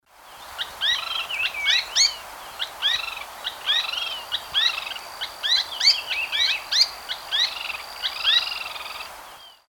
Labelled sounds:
Azara's Spinetail (Synallaxis azarae)
- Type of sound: call, song, calls
- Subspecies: media
- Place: Napo: 'Cabañas San Isidro', 1-2 km SW Cosanga, Ecuador
- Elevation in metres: 2000